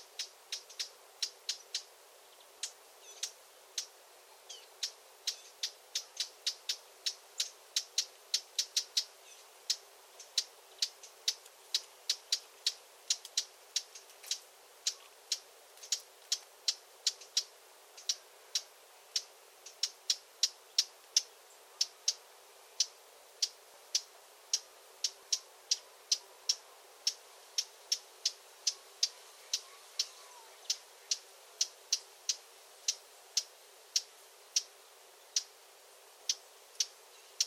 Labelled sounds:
Eurasian Blackcap (Sylvia atricapilla)
- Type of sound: call